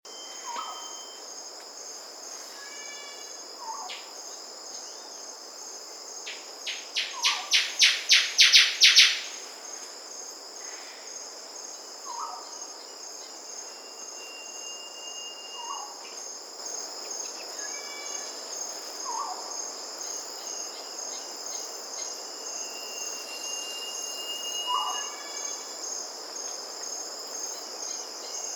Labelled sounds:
Chestnut-backed Jewel-babbler (Ptilorrhoa castanonota)
- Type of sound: call
- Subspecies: gilliardi
- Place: Selat Sagawin, Batanta, Raja Ampat, West Papua, Indonesia
- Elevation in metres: 240
- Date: 2013-07-31 10:32